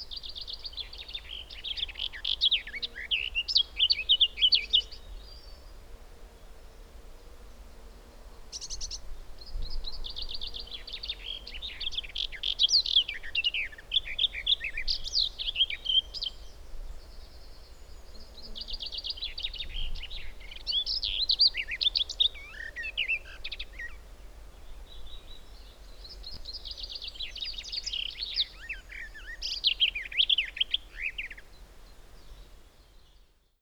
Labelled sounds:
Garden Warbler (Sylvia borin)
- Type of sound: song